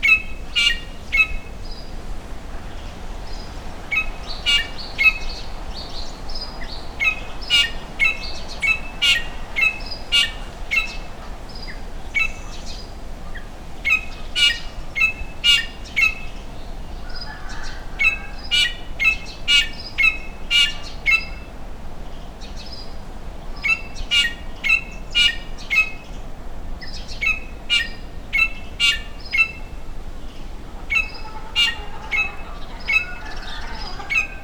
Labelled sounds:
Crested Drongo (Dicrurus forficatus)
- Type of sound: dawn song